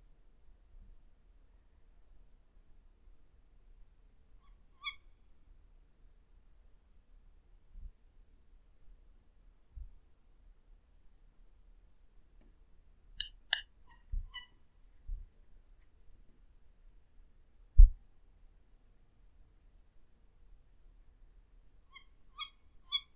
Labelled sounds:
Long-eared Owl (Asio otus)
- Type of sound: alarm call